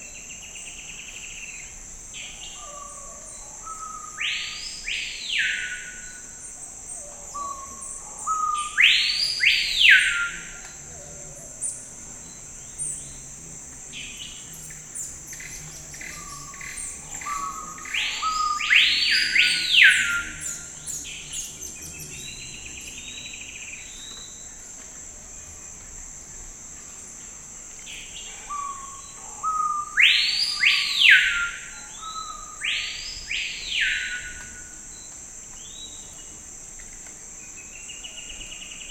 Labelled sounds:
Screaming Piha (Lipaugus vociferans)
- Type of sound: song